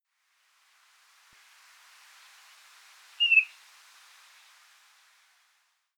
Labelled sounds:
European Golden Plover (Pluvialis apricaria)
- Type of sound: nocturnal flight call
- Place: Arnhem, Arnhem, Gelderland, Netherlands
- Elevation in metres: 10
- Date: 2019-11-04 20:12